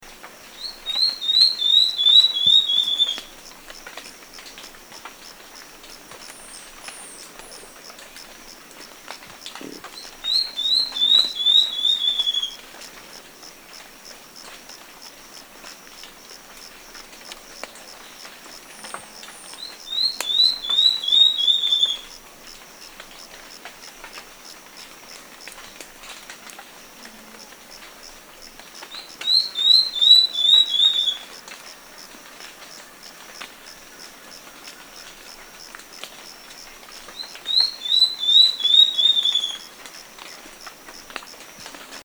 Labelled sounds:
Dusky Leaftosser (Sclerurus obscurior)
- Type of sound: canto
- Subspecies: macconnelli
- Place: Fazenda Alvorada, Dois Irmaos-TO, Tocantins, Brazil
- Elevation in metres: 330
- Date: 2016-03-06 06:25
- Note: habitat:Transição (amaz./cerr.); recorder:Sony PCM-M10; microphone:Sennheiser ME-066; volume setting:7.; weather:Nublado